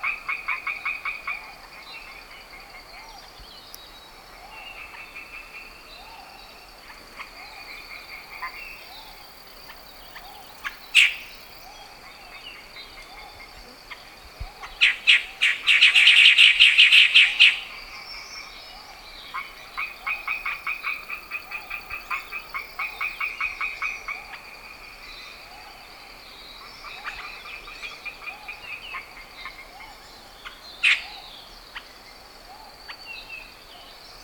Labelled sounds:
Northern Golden Bulbul (Hypsipetes longirostris)
- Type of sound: call